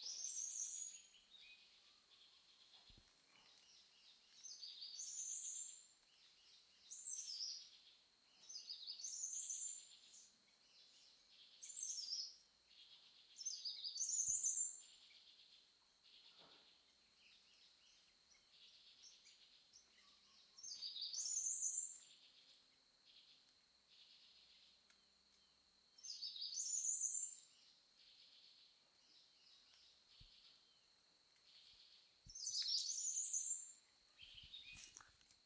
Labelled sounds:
Hainan Leaf Warbler (Phylloscopus hainanus)
- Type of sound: song